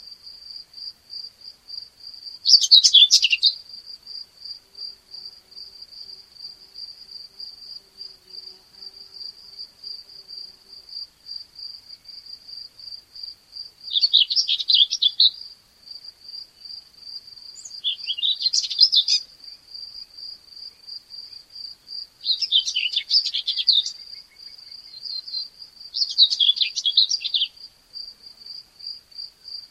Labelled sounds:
Common Whitethroat (Curruca communis)
- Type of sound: song